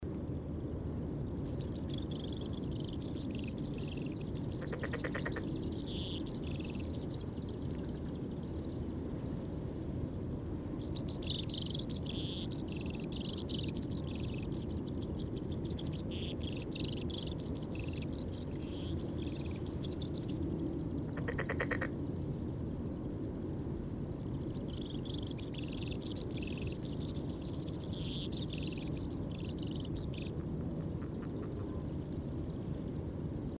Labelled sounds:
Pechora Pipit (Anthus gustavi)
- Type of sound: song
- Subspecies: menzbieri
- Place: Nantong Shi, Jiangsu Sheng, China
- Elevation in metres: 0
- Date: 2015-05-07 07:00